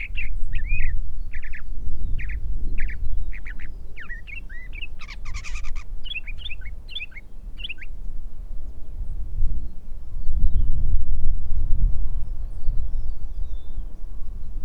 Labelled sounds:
Northern Mockingbird (Mimus polyglottos)
- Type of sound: song